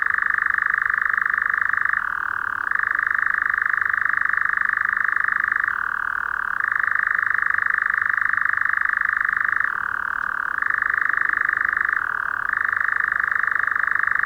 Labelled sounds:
European Nightjar (Caprimulgus europaeus)